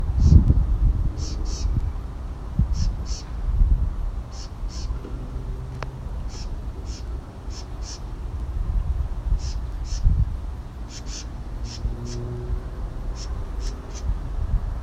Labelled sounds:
House Wren (Troglodytes aedon)
- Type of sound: alarm call
- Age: adult
- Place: Ladd-Peebles Stadium, Mobile County, Alabama, United States
- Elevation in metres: 10
- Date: 2022-01-10 15:30